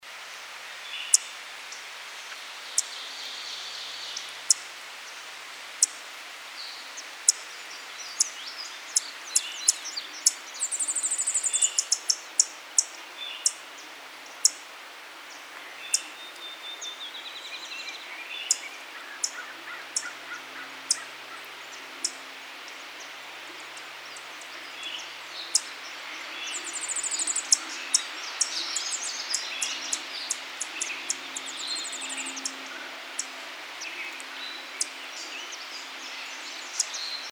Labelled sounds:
Field Sparrow (Spizella pusilla)
- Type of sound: call
- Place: Middle Creek WMA, Lancaster Co., PA, United States
- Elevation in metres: 130
- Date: 2012-05-10 10:20
- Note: Response to playback from a bird perched about .5m up in low weeds in cut field. Ticking notes given in flight with rapid chatters upon landing